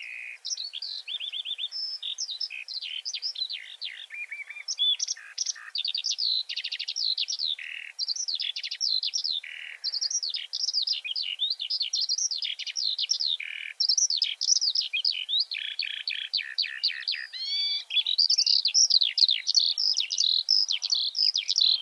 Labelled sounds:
Eurasian Skylark (Alauda arvensis)